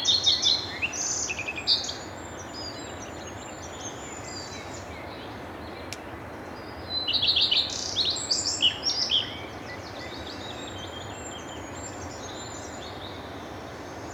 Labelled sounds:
Common Redstart (Phoenicurus phoenicurus)
- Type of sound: song